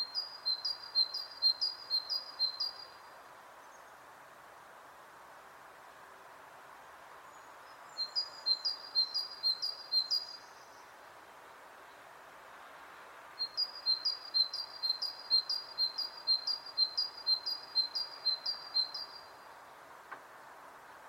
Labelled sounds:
Great Tit (Parus major)
- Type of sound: song